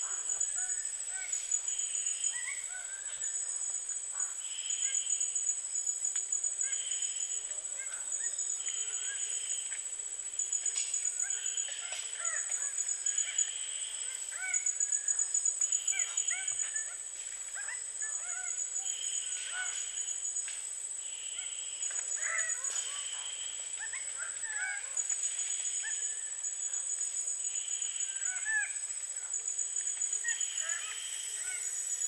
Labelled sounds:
Greater Bird-of-paradise (Paradisaea apoda)
- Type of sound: call